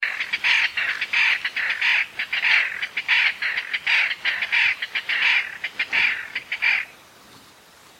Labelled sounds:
Mangrove Rail (Rallus longirostris)
- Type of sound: song
- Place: Carretera a Punta Ratón, bosque de mangle a ambos lados, Honduras
- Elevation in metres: 10
- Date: 2014-02-01 17:30